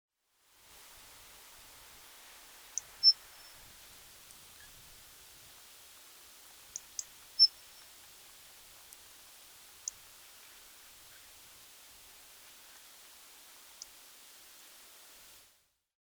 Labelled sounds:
Güldenstädt's Redstart (Phoenicurus erythrogastrus)
- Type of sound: call
- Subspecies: grandis
- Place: Between Observatory and Kosmostansia, Ile-Alatau NP, Almaty, Kazakhstan
- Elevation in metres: 3300
- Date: 2013-07-16 08:00